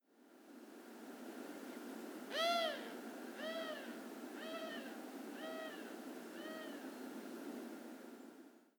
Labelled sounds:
Eurasian Collared Dove (Streptopelia decaocto)
- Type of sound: flight call
- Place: Tychy Hetmańska (near Tychy), Tychy, śląskie, Poland
- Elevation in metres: 260
- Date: 2019-08-15 05:41
- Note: Urban area, high pass filter 300 Hz 48 dB, ZOOM H1